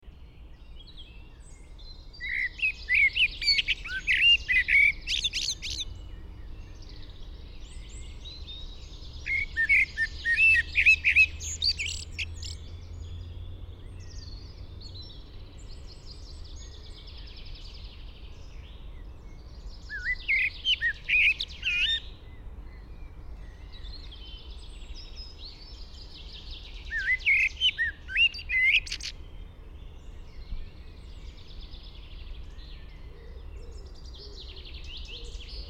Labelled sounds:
Common Blackbird (Turdus merula)
- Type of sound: evening song of a male
- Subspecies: merula
- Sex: male
- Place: Bennekom, Gelderland, Netherlands
- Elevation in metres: 50
- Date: 2009-04-19 20:35